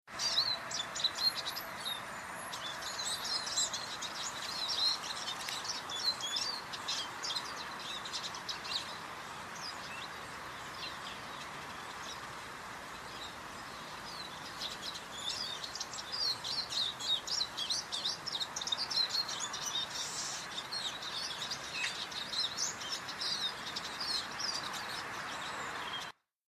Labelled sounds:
Eurasian Siskin (Spinus spinus)
- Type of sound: call, song, flock
- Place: Genneper Parken, Eindhoven, Noord-Brabant, Netherlands
- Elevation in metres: 20
- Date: 2020-03-12 09:31